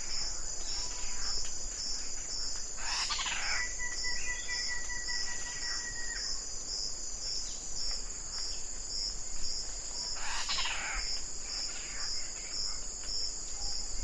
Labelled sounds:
Squirrel Cuckoo (Piaya cayana)
- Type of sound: call